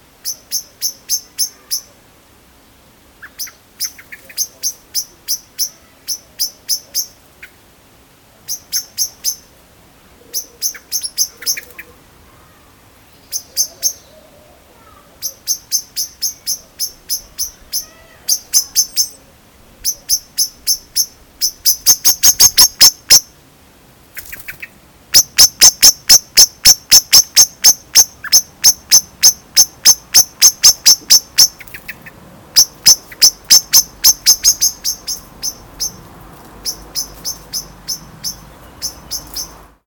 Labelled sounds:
Common Blackbird (Turdus merula)